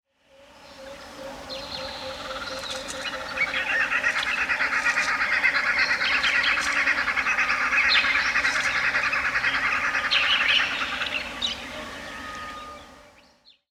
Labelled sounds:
Arrow-marked Babbler (Turdoides jardineii)
- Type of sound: call
- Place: Kafue National Park, Zambia
- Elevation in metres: 1100
- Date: 2023-08-24 08:30